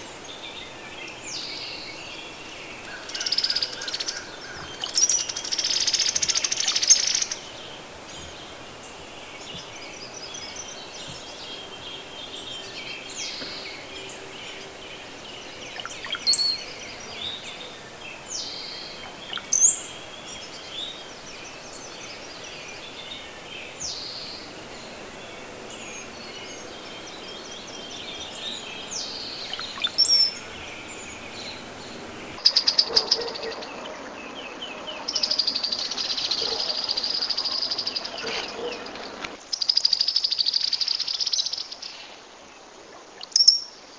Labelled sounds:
Brown-headed Cowbird (Molothrus ater)